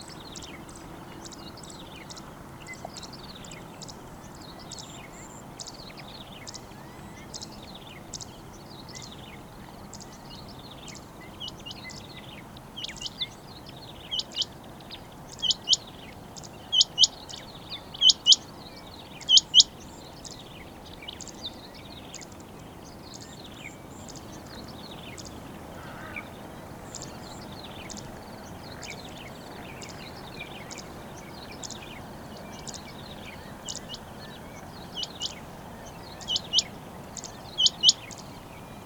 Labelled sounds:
Rain Quail (Coturnix coromandelica)
- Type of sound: song